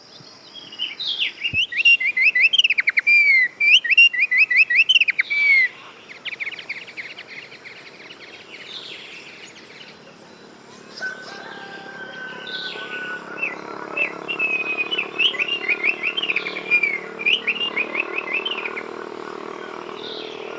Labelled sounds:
Thick-billed Heleia (Heleia crassirostris)
- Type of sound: song
- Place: Kelimutu, Kabupaten Ende, Nusa Tenggara Timur, Indonesia
- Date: 1998-08-25